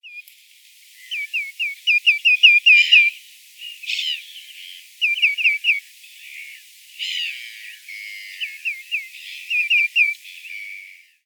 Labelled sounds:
Common Greenshank (Tringa nebularia)
- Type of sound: call
- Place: Helmsand, Elpersbuettel, Dithmarschen, Germany
- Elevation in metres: 0
- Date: 2011-09-03